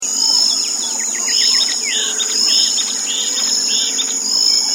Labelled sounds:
Yellow-bellied Elaenia (Elaenia flavogaster)
- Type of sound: call
- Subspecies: flavogaster
- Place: Near Trinidad, along the road to Santa Cruz, Beni, Bolivia
- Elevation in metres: 125
- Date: 1997-02-20